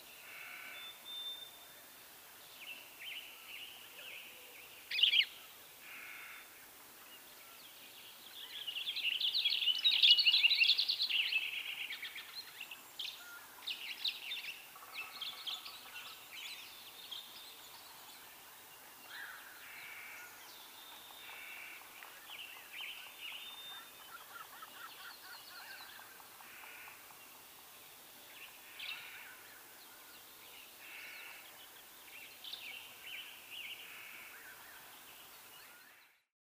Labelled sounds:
Cassin's Finch (Haemorhous cassinii)